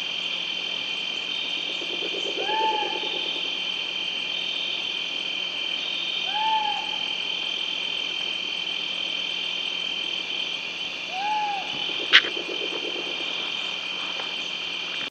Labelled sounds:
Band-bellied Owl (Pulsatrix melanota)